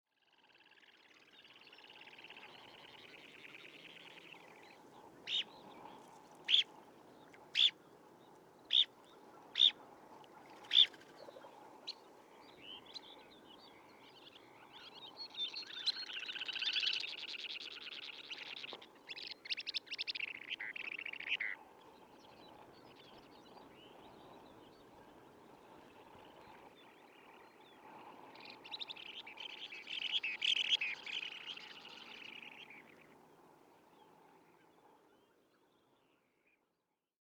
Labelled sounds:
Long-billed Dowitcher (Limnodromus scolopaceus)
- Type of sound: call, song
- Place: Barrow, North Slope Borough, Alaska, United States
- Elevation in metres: 0
- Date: 2017-06-10 22:54